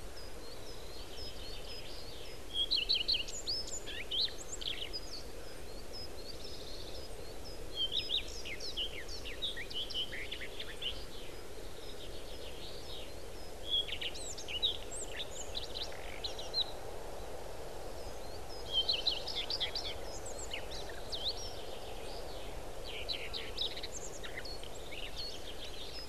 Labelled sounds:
Common Redstart (Phoenicurus phoenicurus)
- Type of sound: song